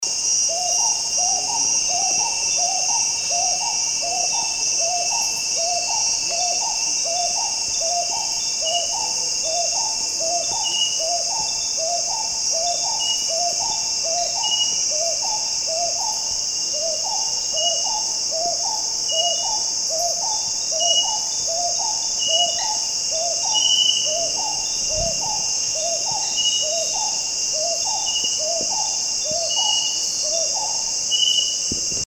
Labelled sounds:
Marbled Wood Quail (Odontophorus gujanensis)
- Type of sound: song
- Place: Bosque Camino A Puerto Arturo - Solano, Caqueta, Colombia
- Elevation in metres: 240
- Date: 2022-02-12 18:30